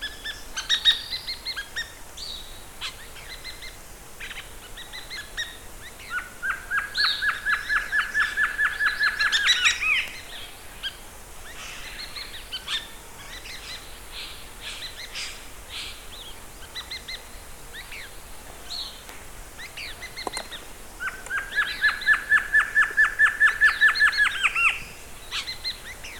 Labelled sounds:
Black-crested Antshrike (Sakesphorus canadensis)
- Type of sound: song